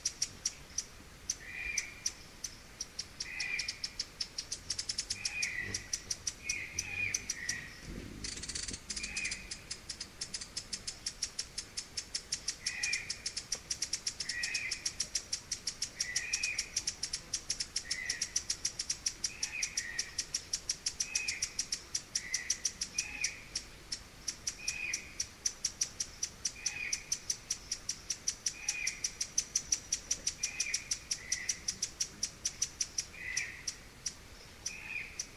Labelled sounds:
Violet-capped Woodnymph (Thalurania glaucopis)
- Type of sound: call